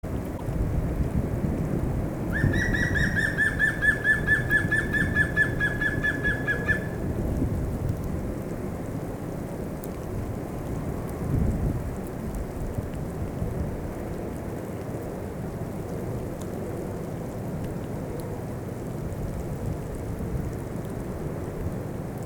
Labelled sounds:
European Green Woodpecker (Picus viridis)
- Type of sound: song
- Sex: male
- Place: Krasnogorskiy, Zvenigovskiy rayon, Respublika Mariy El, Russian Federation
- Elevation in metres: 70
- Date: 2015-04-06 10:00